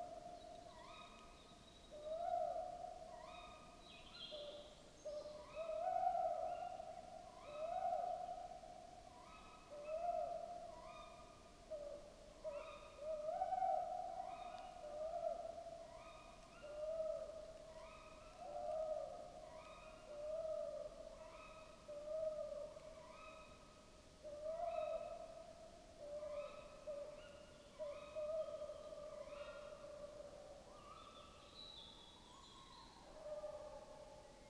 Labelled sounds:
Tawny Owl (Strix aluco)
- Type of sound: song